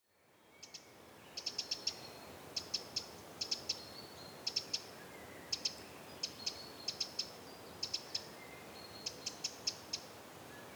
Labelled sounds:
Eurasian Wren (Troglodytes troglodytes)
- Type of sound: alarm call, call, song
- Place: Naturpark Stromberg-Heuchelberg, Baden-Württemberg, Germany
- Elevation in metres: 380
- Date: 2017-06-26 14:06